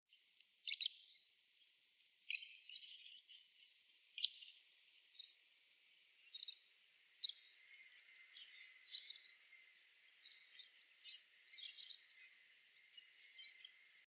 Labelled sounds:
Meadow Pipit (Anthus pratensis)